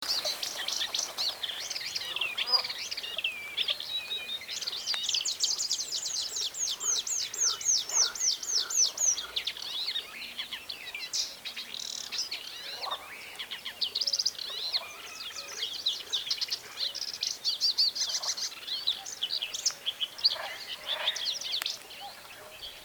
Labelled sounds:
Paddyfield Warbler (Acrocephalus agricola)
- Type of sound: song
- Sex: male
- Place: Dombarovsky District, Orenburgskaya oblast, Russian Federation
- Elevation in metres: 280
- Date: 2014-05-18 04:30